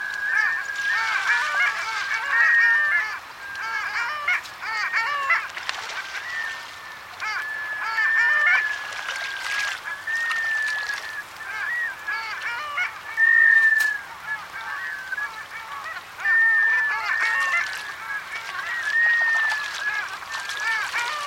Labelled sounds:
Black Scoter (Melanitta americana)
- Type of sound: display calls of males